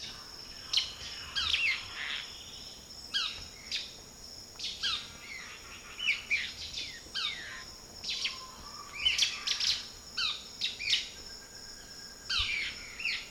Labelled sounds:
Black-chinned Antbird (Hypocnemoides melanopogon)